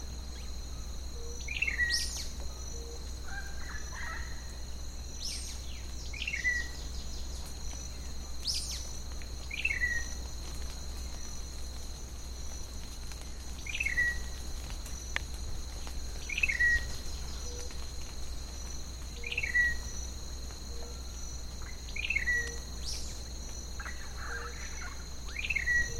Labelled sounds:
White-bellied Wren (Uropsila leucogastra)
- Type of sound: song
- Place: Tikal National Park, Peten, Guatemala
- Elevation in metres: 120
- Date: 2012-06-16 7:30